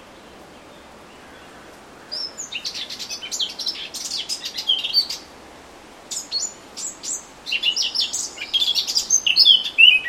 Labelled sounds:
Eurasian Blackcap (Sylvia atricapilla)
- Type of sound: song